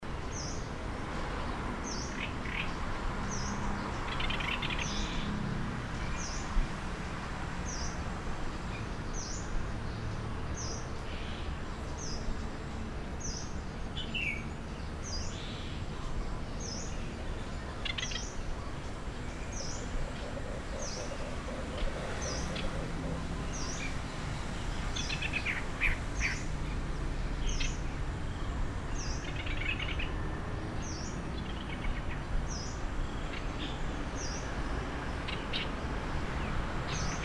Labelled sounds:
Ayeyarwady Bulbul (Pycnonotus blanfordi)
- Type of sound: call
- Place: Mae Sot, Amphoe Mae Sot, Chang Wat Tak, Thailand
- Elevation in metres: 200
- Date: 2018-11-08 08:30
- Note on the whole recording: Waste ground/parking area with Samanea saman and Muntingia calabura trees; near water; downtown. Much traffic noise. This species is a recent colonist (or, at least, recently discovered)